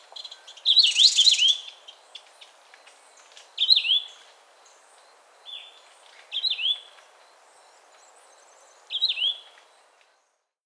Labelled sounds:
Rufous-naped Greenlet (Pachysylvia semibrunnea)
- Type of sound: call, song
- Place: El Palmar - arriba del Silencio, Corregimiento de Juntas, Ibagué, Tolima, Colombia
- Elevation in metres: 2600
- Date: 2020-08-18 11:00
- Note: same as XC583517